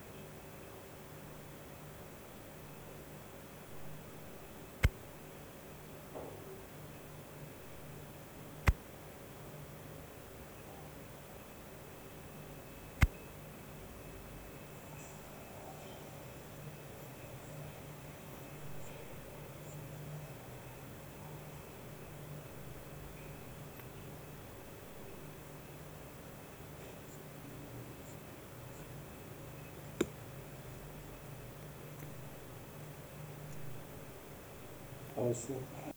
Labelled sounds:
Poecilimon martinae
- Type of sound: calling song, female song
- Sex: female, male
- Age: adult
- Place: Antalya, 10 km ö Kumluca (ca. 70 km ssw Antalya) (30° 22' E, 36° 23' N), elev. 300 m, coll. K.-G. Heller, location: loc_HEL00011, Turkey
- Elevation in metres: 300
- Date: 2000-06-06
- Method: studio recording
- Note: original filename: POMT0013.wav, original species name: P. m. martinae, antwortet auf CH5449, 50 oder 51, 1 kHz Hochpass